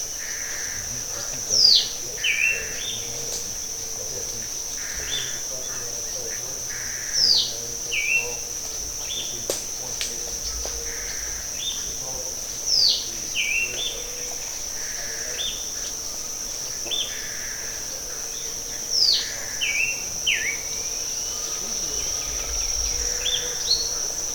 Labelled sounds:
Fawn-breasted Wren (Cantorchilus guarayanus)
- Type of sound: song
- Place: Pousada o Pantaneiro, Transpantaneira Hwy., Mato Grosso, Brazil
- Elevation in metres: 110
- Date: 1993-11-17